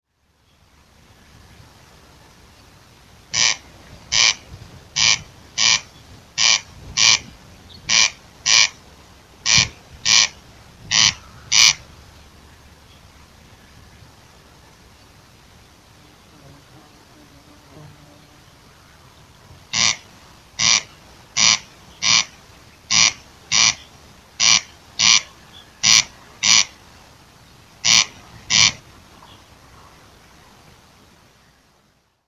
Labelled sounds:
Corn Crake (Crex crex)
- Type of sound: song
- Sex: male
- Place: Sveti Iliya, Strelcha, Pazardzhik Province, Bulgaria
- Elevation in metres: 480
- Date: 2016-04-23 16:59